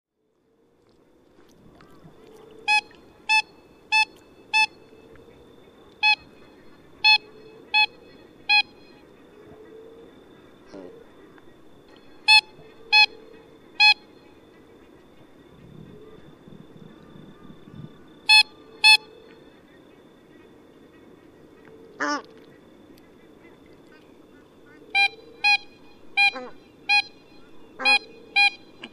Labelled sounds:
Red-necked Avocet (Recurvirostra novaehollandiae)
- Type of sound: call
- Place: Herschel Lake, Rottnest Island, Western Australia, Australia
- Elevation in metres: 0
- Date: 2012-05-03 19:44
- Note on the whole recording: Same birds as XC 107792, Birds foraging and roosting in shallow pool at night. calls in response to me being there. Recording equipment: Telinga Pro 7 Stereo Dat Mic, Sound devices 702